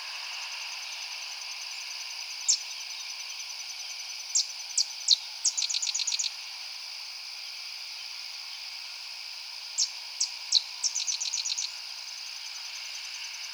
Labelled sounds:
Sedge Wren (Cistothorus stellaris)
- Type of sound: song